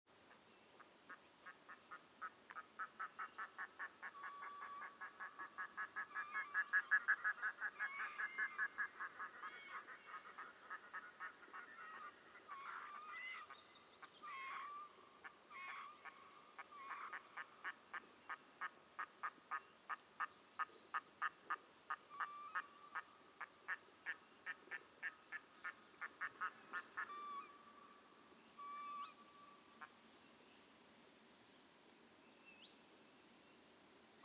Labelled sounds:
Red-throated Loon (Gavia stellata)
- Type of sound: begging call, call, flight call
- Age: juvenile
- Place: Tivedens National Park, Västergötland, Sweden
- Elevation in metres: 170
- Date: 2014-07-21 04:53